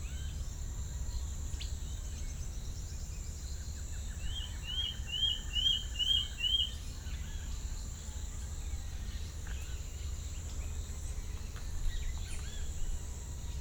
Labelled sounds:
Scrub Greenlet (Hylophilus flavipes)
- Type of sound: song